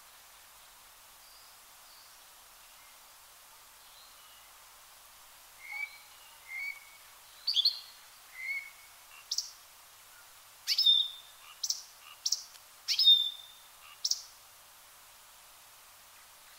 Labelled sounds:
Blyth's Reed Warbler (Acrocephalus dumetorum)